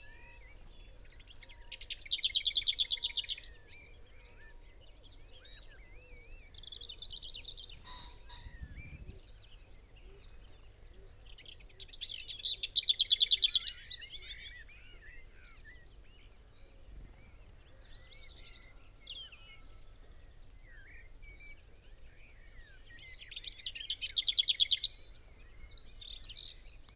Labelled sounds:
Lesser Whitethroat (Curruca curruca)
- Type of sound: song